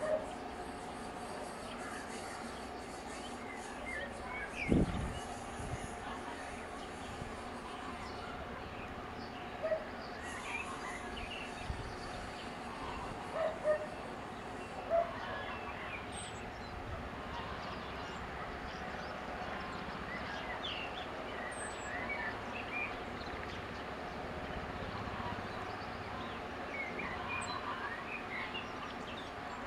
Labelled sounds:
Great Tit (Parus major)
- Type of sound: song